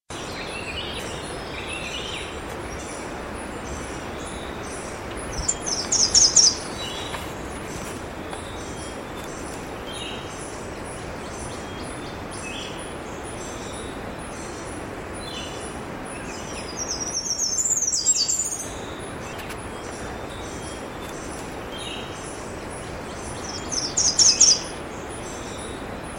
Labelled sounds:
Slate-throated Whitestart (Myioborus miniatus)
- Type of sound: song
- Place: La Mucuy, Merida, Venezuela
- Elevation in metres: 2000
- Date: 2000-02-24 00:00